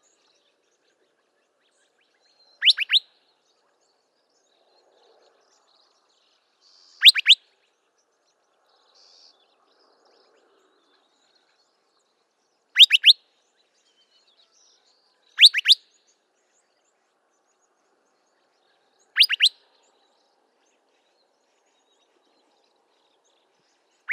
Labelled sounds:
Curve-billed Thrasher (Toxostoma curvirostre)
- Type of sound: call